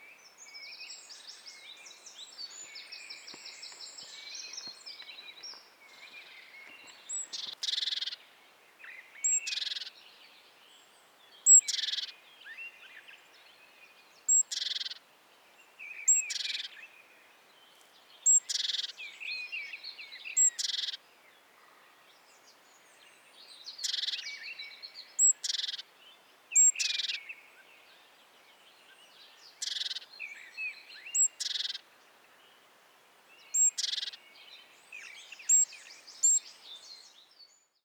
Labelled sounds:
Great Tit (Parus major)
- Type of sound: call